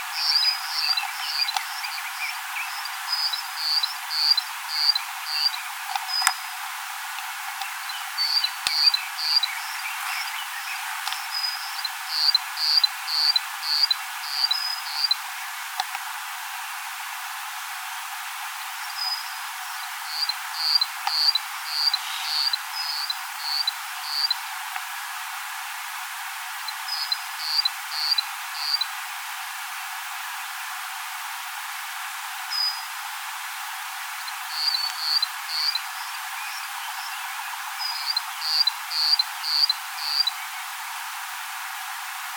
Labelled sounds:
Russet Bush Warbler (Locustella mandelli)
- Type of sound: song